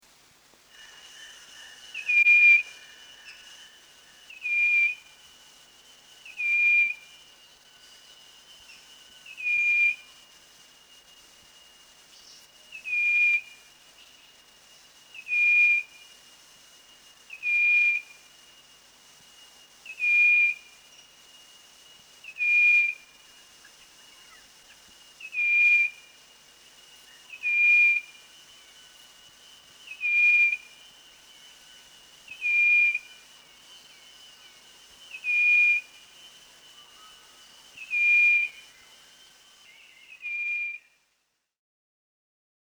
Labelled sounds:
Striped Wren-Babbler (Kenopia striata)
- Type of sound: song
- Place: Danum Valley, Sabah, Borneo, Malaysia
- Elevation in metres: 240